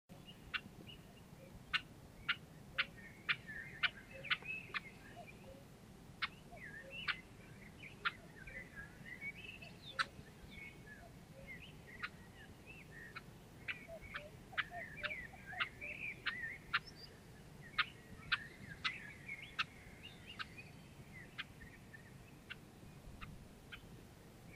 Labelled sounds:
European Nightjar (Caprimulgus europaeus)
- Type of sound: alarm call
- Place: Oder-Spree (near Spreenhagen), Brandenburg, Germany
- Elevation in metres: 40
- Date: 2019-07-07 03:59